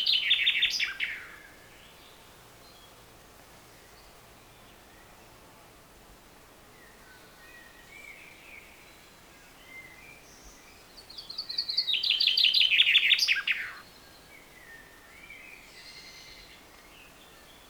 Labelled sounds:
Common Chaffinch (Fringilla coelebs)
- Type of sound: song